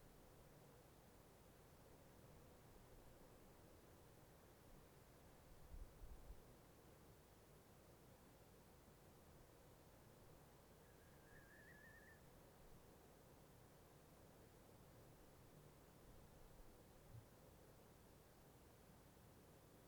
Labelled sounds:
Western Barn Owl (Tyto alba)
- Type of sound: call